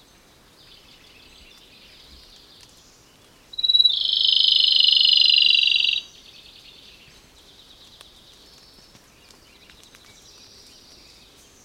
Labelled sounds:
Rufous-tailed Robin (Larvivora sibilans)
- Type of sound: song